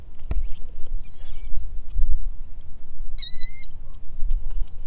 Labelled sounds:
Killdeer (Charadrius vociferus)
- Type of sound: flight call
- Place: Tláhuac, Mexico City, Mexico
- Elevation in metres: 2200
- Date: 2020-09-12 07:00